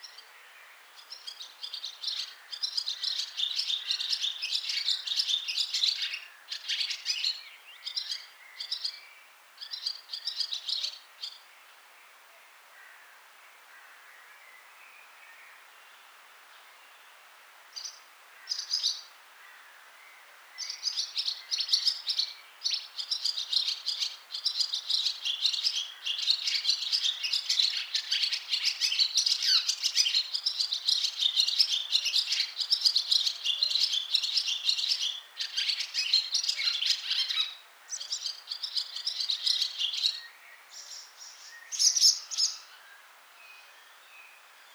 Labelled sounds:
Barn Swallow (Hirundo rustica)
- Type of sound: call, flight call
- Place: Paslières, Puy-de-Dôme, Auvergne-Rhône-Alpes, France
- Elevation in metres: 400
- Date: 2019-05-13 20:30
- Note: Bird perched on a balcony rail overlooking a courtyard (hence the reverberation), close to the colony, while other swallows fly around. Distance: <10m Edits: 12dB high-pass filter at 1300Hz Equipment: Tascam DR-05, Sennheiser ME66/K6, Rycote Windjammer